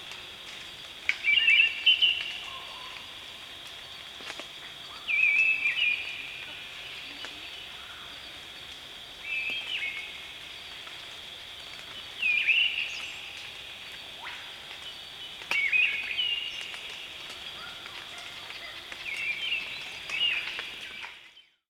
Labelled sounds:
Bassian Thrush (Zoothera lunulata)
- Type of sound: song